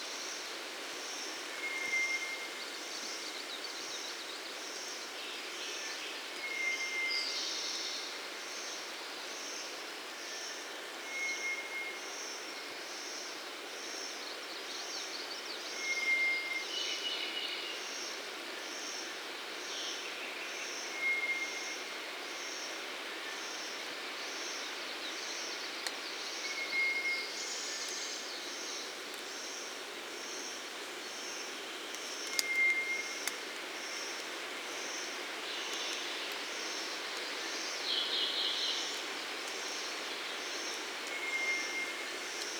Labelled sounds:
White's Thrush (Zoothera aurea)
- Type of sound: song
- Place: Irkutsky District, Irkutskaya oblast, Russian Federation
- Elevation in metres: 550
- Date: 2019-06-18 05:00